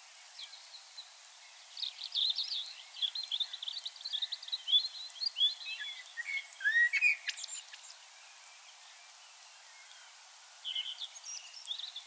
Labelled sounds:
Common Blackbird (Turdus merula)